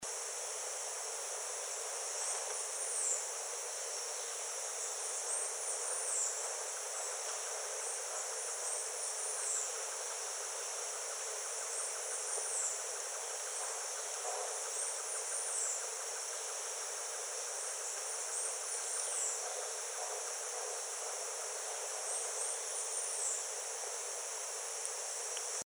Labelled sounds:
Chestnut-capped Brushfinch (Arremon brunneinucha)
- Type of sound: song
- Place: Cabañas San Isidro, Cosanga, Napo, Ecuador
- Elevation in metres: 2000
- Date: 1998-10-13